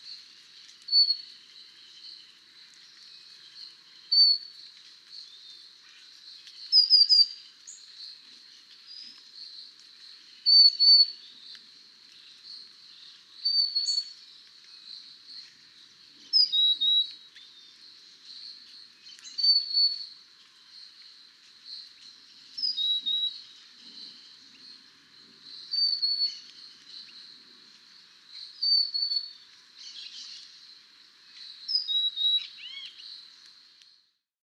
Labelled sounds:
Yellow-crowned Euphonia (Euphonia luteicapilla)
- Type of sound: call
- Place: Carara NP area, Puntarenas, Costa Rica
- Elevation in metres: 10
- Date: 2010-03-22 16:25